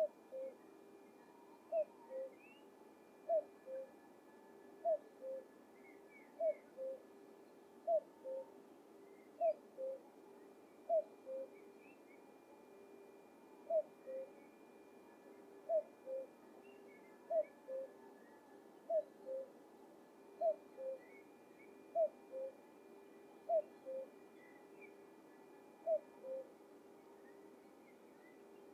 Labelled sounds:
Common Cuckoo (Cuculus canorus)
- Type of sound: song